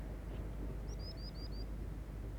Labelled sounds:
Common Sandpiper (Actitis hypoleucos)
- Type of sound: flight call
- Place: Gmina Rydzyna (near Dąbcze), leszczyński, wielkopolskie, Poland
- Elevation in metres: 90
- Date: 2019-08-28 07:05
- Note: Small water reservoir (ca. 40 ha). Recorder Zoom H1